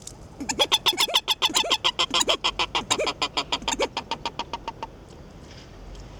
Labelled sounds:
Spot-flanked Gallinule (Porphyriops melanops)
- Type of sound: song
- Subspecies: bogotensis
- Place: Ecoparque Sabana, Colombia
- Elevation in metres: 2600
- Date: 2018-09-25 16:30